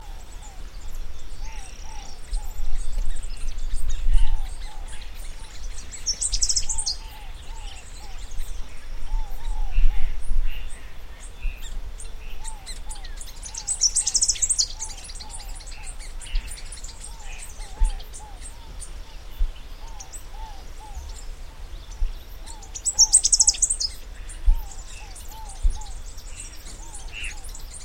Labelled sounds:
Cinnamon-tailed Sparrow (Peucaea sumichrasti)
- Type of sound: song
- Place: Ixtepec, Oaxaca N16, 36, 29 W95 03 41, Mexico
- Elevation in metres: 30
- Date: 2009-07-22
- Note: Tipical song